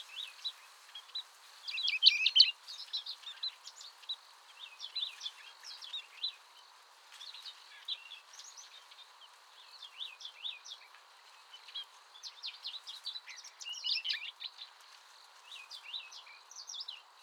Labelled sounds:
Siberian Rubythroat (Calliope calliope)
- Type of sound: subsong